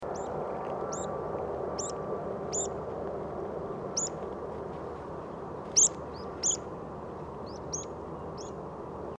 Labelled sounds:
European Rock Pipit (Anthus petrosus)
- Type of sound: call
- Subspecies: littoralis
- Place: Thurrock (near Greenhithe), Kent, England, United Kingdom
- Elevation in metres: 0
- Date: 2016-02-23 17:00